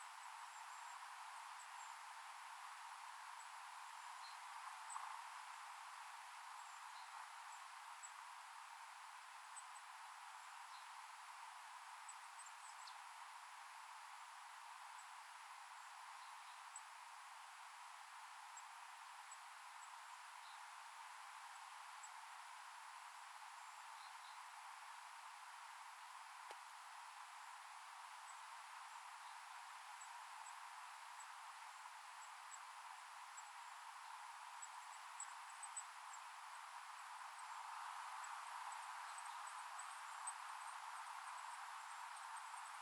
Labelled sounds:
Goldcrest (Regulus regulus)